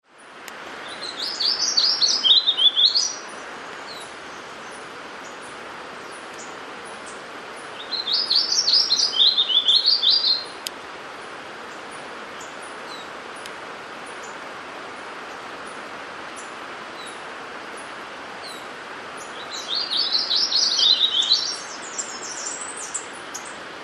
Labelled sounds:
Brown-capped Vireo (Vireo leucophrys)
- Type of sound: song
- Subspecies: josephae
- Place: Finca El Cristal, Cajanuma, Loja, Ecuador
- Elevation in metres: 2000
- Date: 2017-05-17 07:30